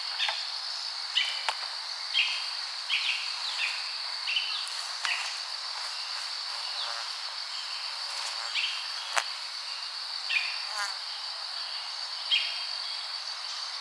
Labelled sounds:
Yellow-streaked Greenbul (Phyllastrephus flavostriatus)
- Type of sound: call
- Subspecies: uzungwensis
- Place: Vikongwa camp and general area, Ndundulu, Udzungwa Mts, Tanzania
- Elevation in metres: 1385
- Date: 2018-11-02 08:23